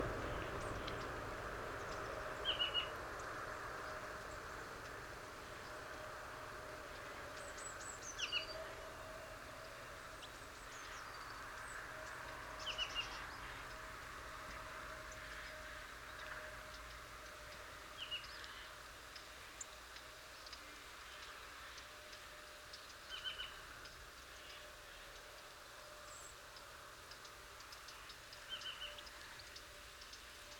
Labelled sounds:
Eurasian Golden Oriole (Oriolus oriolus)
- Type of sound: call
- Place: Chouppes, Vienne, Nouvelle-Aquitaine, France
- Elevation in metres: 100
- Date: 2016-08-19 09:30
- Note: Filtered